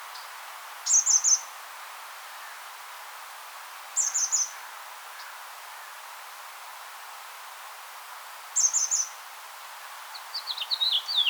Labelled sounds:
Chestnut-backed Chickadee (Poecile rufescens)
- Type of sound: call
- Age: adult
- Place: 2310 North Wygant Street, North Portland, Multnomah County, Oregon, United States
- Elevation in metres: 60
- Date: 2021-04-18 12:47